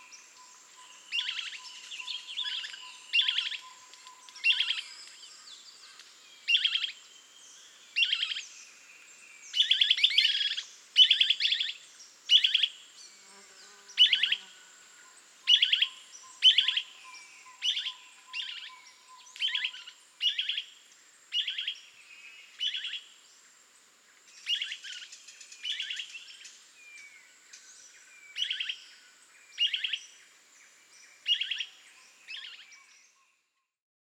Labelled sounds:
Yellow-throated Flycatcher (Conopias parvus)
- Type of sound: call